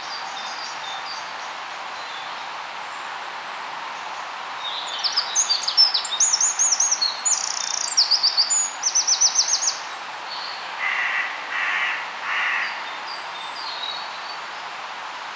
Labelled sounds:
Eurasian Wren (Troglodytes troglodytes)
- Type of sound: song